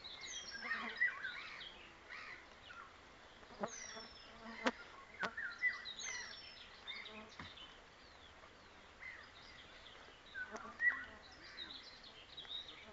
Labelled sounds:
Eurasian Penduline Tit (Remiz pendulinus)